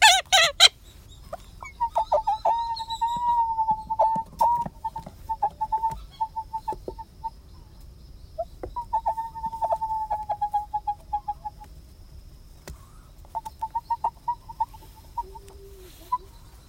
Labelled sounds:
White-necked Petrel (Pterodroma cervicalis)
- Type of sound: call